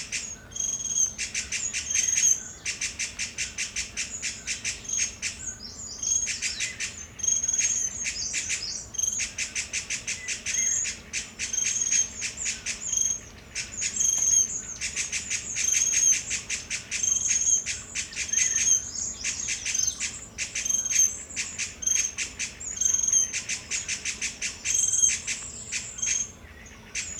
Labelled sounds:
Rufous Sibia (Heterophasia capistrata)
- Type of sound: call